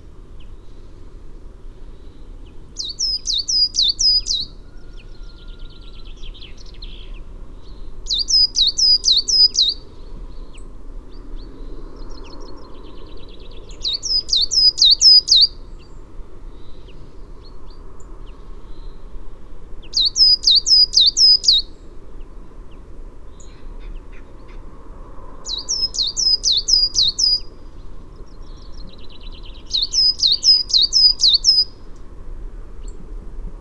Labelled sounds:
Coal Tit (Periparus ater)
- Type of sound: song